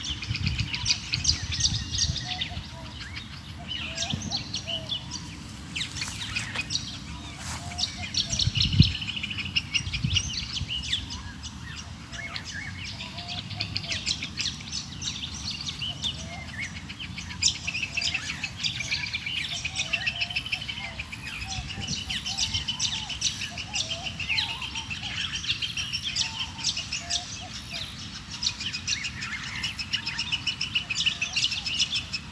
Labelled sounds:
Raja Shelduck (Radjah radjah)
- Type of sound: call
- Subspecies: rufitergum
- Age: adult
- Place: Charles Darwin University, Darwin Municipality, Northern Territory, Australia
- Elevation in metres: 10
- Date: 2021-04-17 17:21